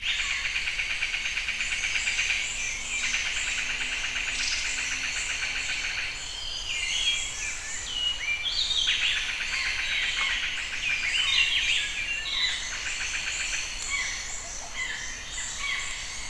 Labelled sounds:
Ringed Kingfisher (Megaceryle torquata)
- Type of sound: ID certainty 90%. (Archiv. tape 161 side A track 28 seq. A)